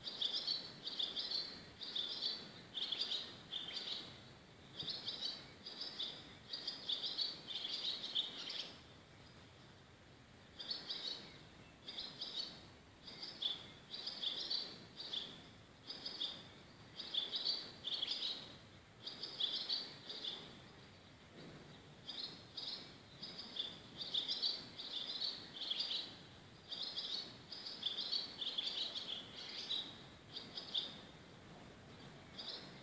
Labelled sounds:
Barn Swallow (Hirundo rustica)
- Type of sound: call